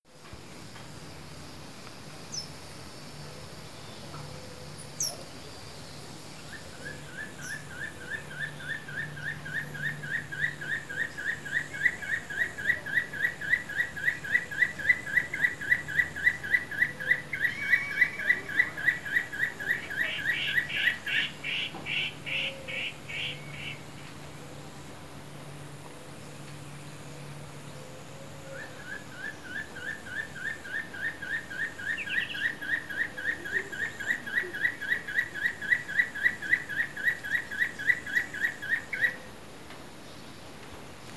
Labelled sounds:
Spotted Puffbird (Bucco tamatia)
- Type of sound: song
- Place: Urania, Mitú, Colombia
- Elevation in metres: 170
- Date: 2019-02-18 09:15